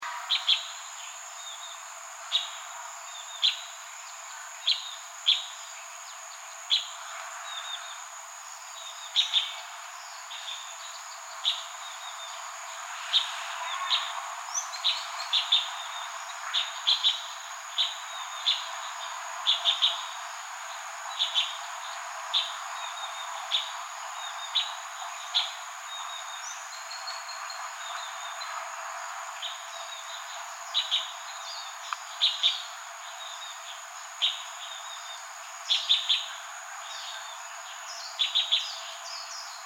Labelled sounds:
Red-whiskered Bulbul (Pycnonotus jocosus)
- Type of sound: call
- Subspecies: jocosus
- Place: Sun Yat-sen University, Guangzhou Shi, Guangdong Sheng, China
- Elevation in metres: 20
- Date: 2014-08-13 08:00